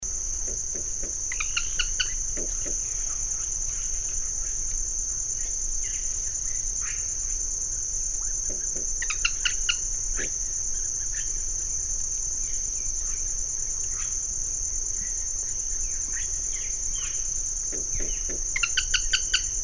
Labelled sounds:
Rufous-sided Crake (Laterallus melanophaius)
- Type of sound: call
- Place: Reserva Natural da Vale do Rio Doce, ES, Brazil
- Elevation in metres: 40
- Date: 2004-03-14 16:31
- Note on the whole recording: marsh with scattered trees - coming from low down in the grassy marsh -